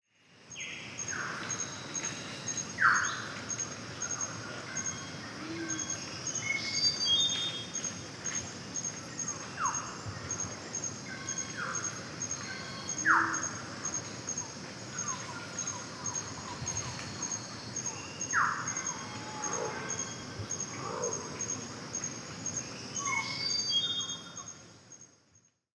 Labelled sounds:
Rusty Pitohui (Pseudorectes ferrugineus)
- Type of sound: call
- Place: near Marandan Weser, Batanta, Indonesia
- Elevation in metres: 30
- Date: 2019-08-26 10:00
- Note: Single-note short downslurred calls